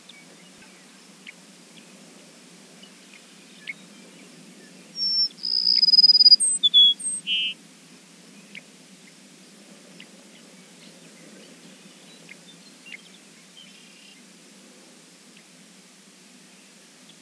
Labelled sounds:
Cassin's Sparrow (Peucaea cassinii)
- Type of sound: song